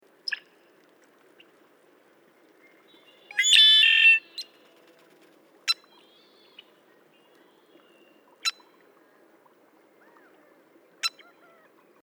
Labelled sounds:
Red-winged Blackbird (Agelaius phoeniceus)
- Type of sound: call, song
- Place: Pine Flat Rd, Sonoma County, California, United States
- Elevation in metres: 800
- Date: 2021-05-11 09:28